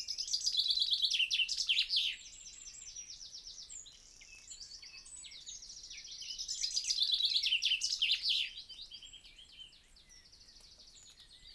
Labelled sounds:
Common Chaffinch (Fringilla coelebs)
- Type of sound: song